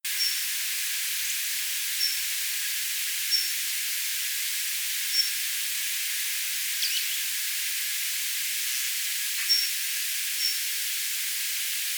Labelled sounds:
Daurian Redstart (Phoenicurus auroreus)
- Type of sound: call
- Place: Baikal Ringing Station, Tankhoy, Irkutsk, Russian Federation
- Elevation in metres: 440
- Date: 2018-05-15 08:50
- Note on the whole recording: Volume increase and high pass filter used. General note about the surroundings: very noisy from both wind, and the waves on the lake but also from the ++ 100 trains a day (sometimes more than 100 rrailway carriags per train set)